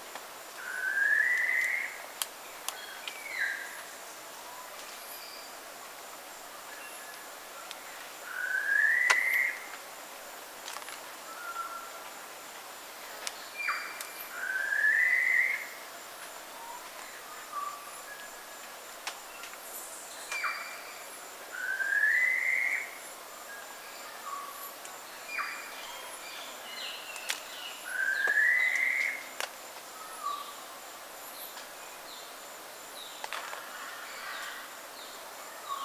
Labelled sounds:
Black-faced Pitta (Pitta anerythra)
- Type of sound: call